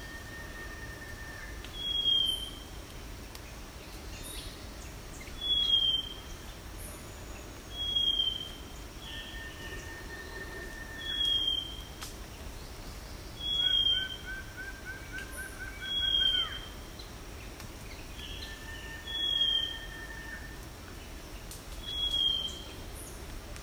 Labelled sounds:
Tawny-crowned Greenlet (Tunchiornis ochraceiceps)
- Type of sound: song